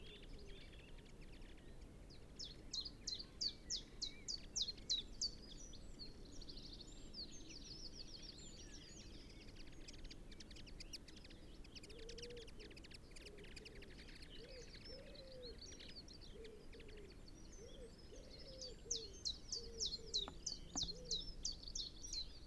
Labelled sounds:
Common Chiffchaff (Phylloscopus collybita)
- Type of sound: song
- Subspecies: collybita
- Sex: male
- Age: adult
- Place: Ryedale District (near West Lutton), North Yorkshire, England, United Kingdom
- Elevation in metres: 100
- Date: 2022-04-16 06:38